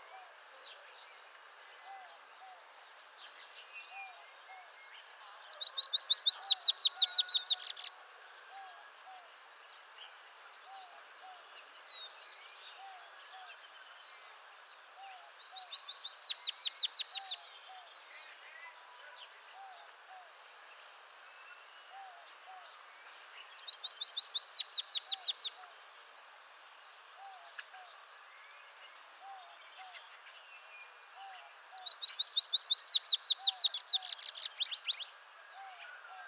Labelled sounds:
Cinnamon-rumped Seedeater (Sporophila torqueola)
- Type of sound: song